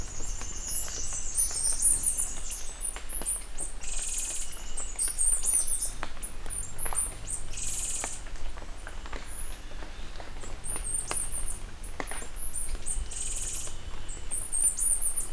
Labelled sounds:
Chestnut-capped Brushfinch (Arremon brunneinucha)
- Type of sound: song
- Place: Distrito Metropolitano de Quito, Pichincha, Parroquia Nanegalito, Nueva Granada, Hacienda Los Yumbos, Ecuador
- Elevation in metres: 1600
- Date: 2023-09-23 06:20